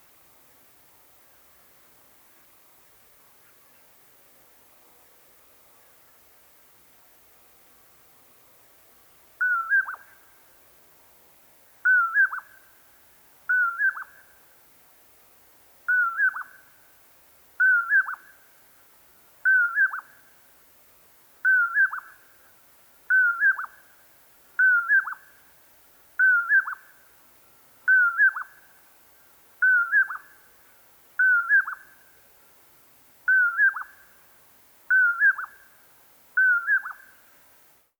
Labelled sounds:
Common Poorwill (Phalaenoptilus nuttallii)
- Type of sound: song